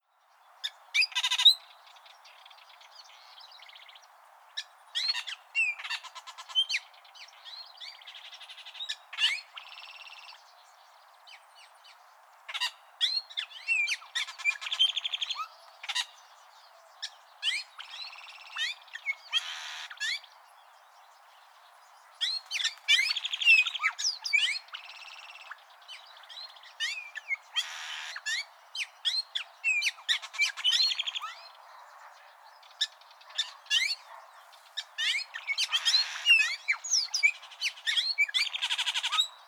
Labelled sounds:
Austral Blackbird (Curaeus curaeus)
- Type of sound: song
- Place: El Rodado (San Gabriel), Cordillera, Región Metropolitana, Chile
- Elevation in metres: 1300
- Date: 2015-09-26 15:00